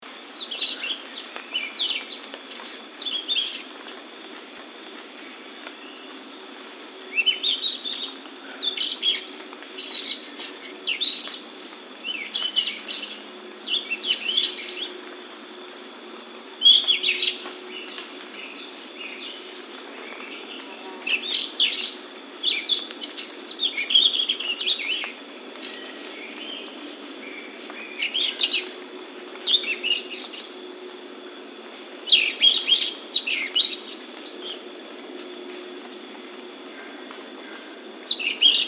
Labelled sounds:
Green-backed Flycatcher (Ficedula elisae)
- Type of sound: song
- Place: Malaysia Johor, Panti Forest Reserve, Bunker Trail, c.1km, Malaysia
- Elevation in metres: 30
- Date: 2012-12-03 08:00